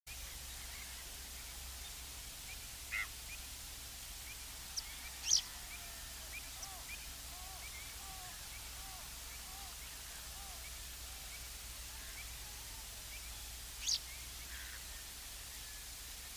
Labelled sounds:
Western Yellow Wagtail (Motacilla flava)
- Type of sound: call
- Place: salinas de bonanza, sanlúcar de barrameda, cádiz, andalucía, Spain
- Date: 2016-08-07
- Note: Grabada por audiotrampeo cerca de unos cristalizadores de salina donde había unas paredras de almajo